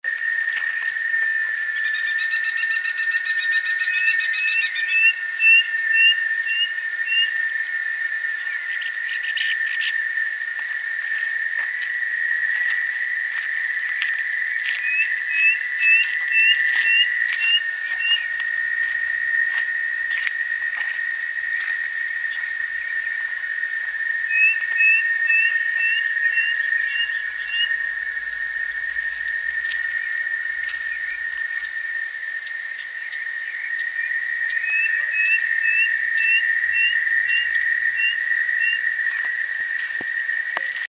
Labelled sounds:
Striped Cuckoo (Tapera naevia)
- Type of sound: call
- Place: 'Snipe Spot', Cachoeiras de Macacu, RJ, Brazil
- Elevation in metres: 30
- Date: 2017-10-12 18:00
- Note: Low in brushy vegetation in open pasture, about 80ft away. Heard first and attempted to call closer with playback